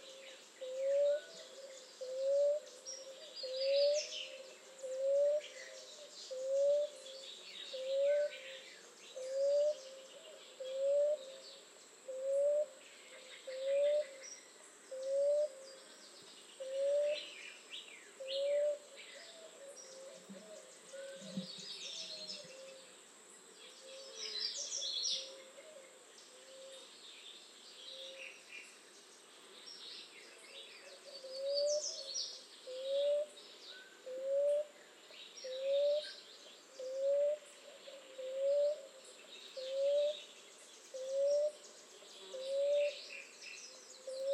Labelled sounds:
Common Ground Dove (Columbina passerina)
- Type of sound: song